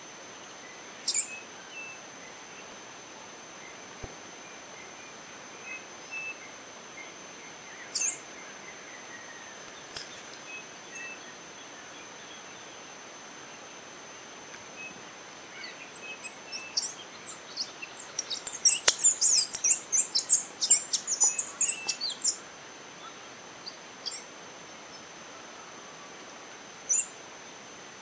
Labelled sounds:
Swallow Tanager (Tersina viridis)
- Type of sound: song
- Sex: female
- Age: adult
- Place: Santa Rita do Novo Destino, Goiás, Chácara Jayrson, Brazil
- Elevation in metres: 500
- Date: 2020-07-26 7:16